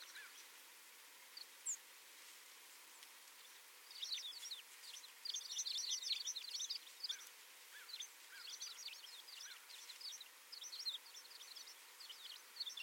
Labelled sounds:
American Tree Sparrow (Spizelloides arborea)